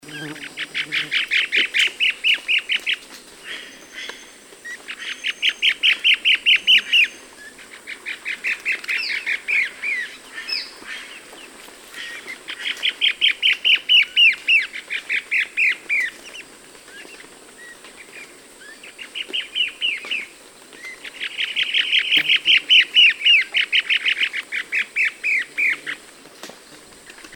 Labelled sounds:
Silvery-flanked Antwren (Myrmotherula luctuosa)
- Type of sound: call, song
- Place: Reserva Natural da Vale - Linhares, Espirito Santo, Brazil
- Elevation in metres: 40
- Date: 2004-03-14 10:09